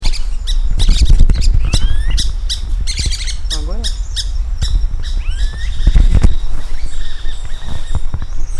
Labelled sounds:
Pfrimer's Parakeet (Pyrrhura pfrimeri)
- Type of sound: flight call
- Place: rio São Vicente, São Domingos, Goiás, Brazil
- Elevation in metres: 600
- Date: 2009-11-21 09:00